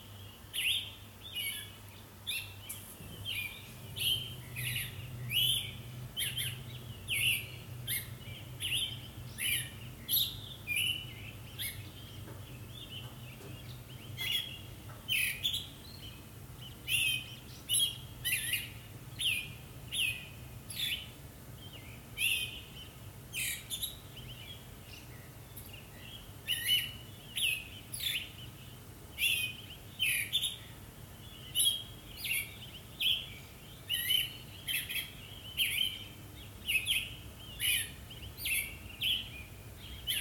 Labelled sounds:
Austral Thrush (Turdus falcklandii)
- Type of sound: song